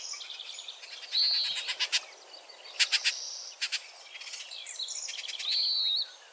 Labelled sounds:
Bullock's Oriole (Icterus bullockii)
- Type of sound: call, chatter
- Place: Yolo Bypass Wildlife Area, Yolo County, California, United States
- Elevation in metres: 10
- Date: 2020-04-25 08:00